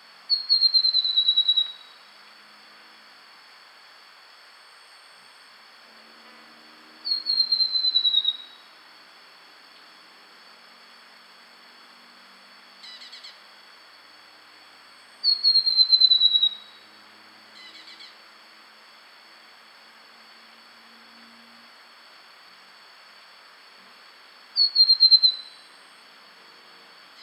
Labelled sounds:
Grey-throated Babbler (Stachyris nigriceps)